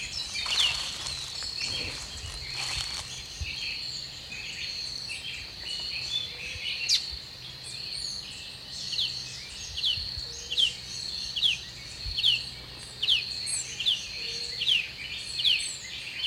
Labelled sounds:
Crimson-backed Tanager (Ramphocelus dimidiatus)
- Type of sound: song